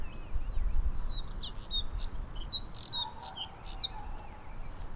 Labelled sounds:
Moussier's Redstart (Phoenicurus moussieri)
- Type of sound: song
- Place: Province d’Ifrane, Fès-Meknès, Morocco
- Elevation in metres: 1700
- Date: 2019-03-18 13:00